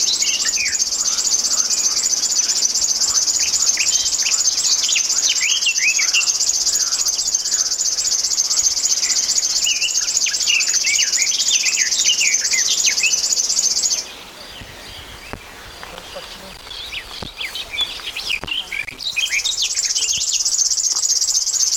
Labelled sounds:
River Warbler (Locustella fluviatilis)
- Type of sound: song